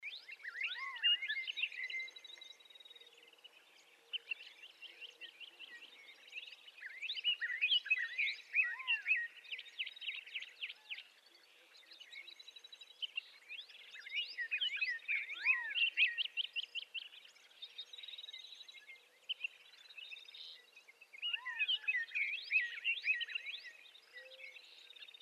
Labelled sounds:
Scott's Oriole (Icterus parisorum)
- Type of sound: dawn song
- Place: State Line Road, Hidalgo County, New Mexico, United States
- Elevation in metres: 1200
- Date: 2015-05-27 04:44
- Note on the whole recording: 2nd recording on this date, probably the same individual as recorded before